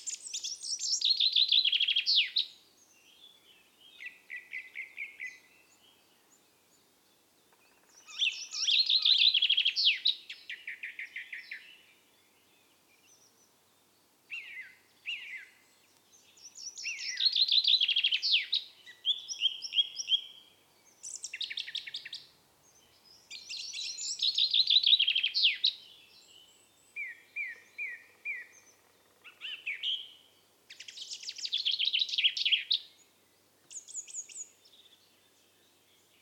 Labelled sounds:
Song Thrush (Turdus philomelos)
- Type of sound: song